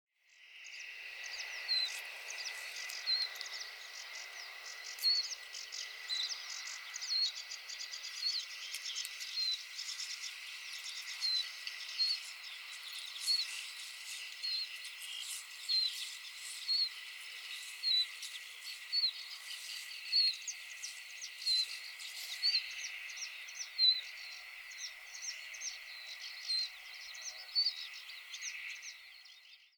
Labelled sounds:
Common Chiffchaff (Phylloscopus collybita)
- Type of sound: call
- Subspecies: tristis
- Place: Gmina Bieżuń (near Karniszyn), żuromiński, mazowieckie, Poland
- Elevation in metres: 110
- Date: 2015-05-05 08:00